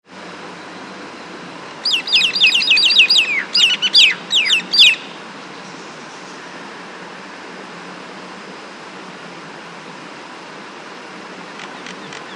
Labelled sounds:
Common Myna (Acridotheres tristis)
- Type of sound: song
- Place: Farino, New Caledonia, France
- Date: 2009-07-03
- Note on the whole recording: song from 1 par